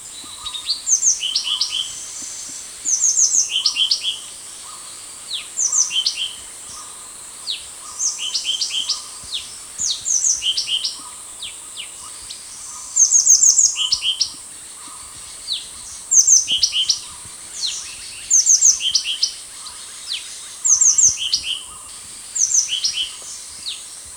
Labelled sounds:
Yellow-cheeked Tit (Machlolophus spilonotus)
- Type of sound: call
- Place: Doi Inthanon National Park, KM 37.5, Thailand
- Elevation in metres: 1700
- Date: 1986-01-25 10:35
- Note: Two birds at edge of tall forest along Mae Chaem Road